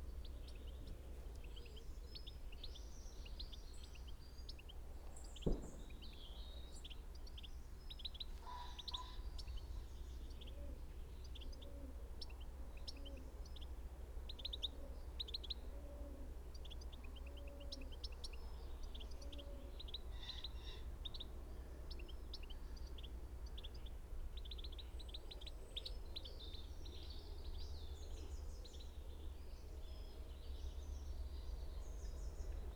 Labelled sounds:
European Goldfinch (Carduelis carduelis)